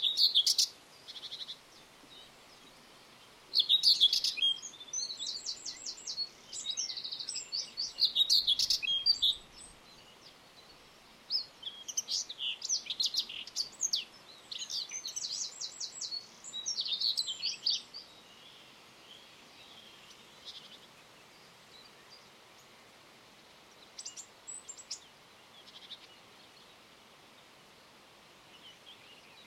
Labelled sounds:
Common Whitethroat (Curruca communis)
- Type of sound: song